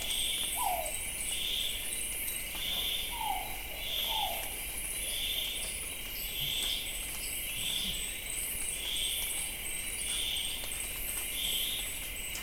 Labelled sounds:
Papuan Boobook (Ninox theomacha)
- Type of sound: song